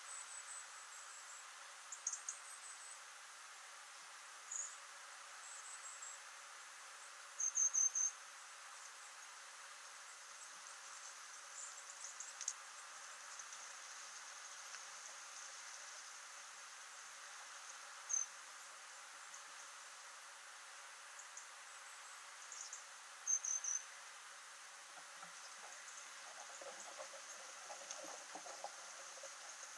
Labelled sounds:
Goldcrest (Regulus regulus)
- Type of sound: call